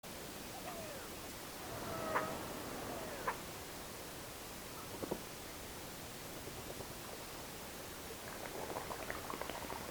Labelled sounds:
Tufted Duck (Aythya fuligula)
- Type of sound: song
- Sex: male
- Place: Momskiy Natsional'nyy Ulus, Sakha Republic, Russian Federation
- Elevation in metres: 500
- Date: 2021-06-12 22:00